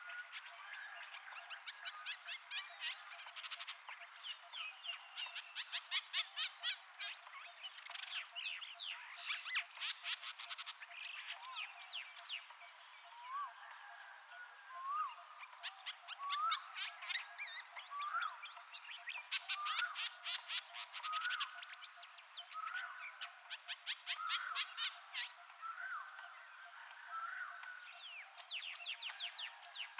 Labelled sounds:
Ashy Woodswallow (Artamus fuscus)
- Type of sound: song
- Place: Tambon Pa Sak, Amphoe Chiang Saen, Chang Wat Chiang Rai, Thailand
- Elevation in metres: 360
- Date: 2020-02-27 08:00